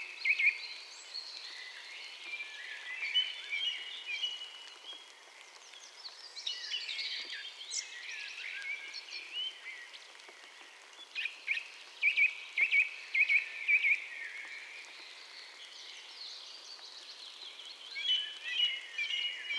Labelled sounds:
Song Thrush (Turdus philomelos)
- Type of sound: song